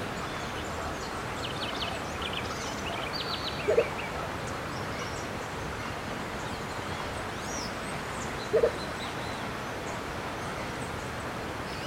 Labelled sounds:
Andean Motmot (Momotus aequatorialis)
- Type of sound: song